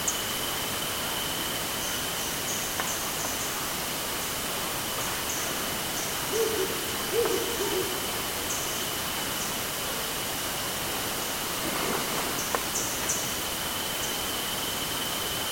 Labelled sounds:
African Wood Owl (Strix woodfordii)
- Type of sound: call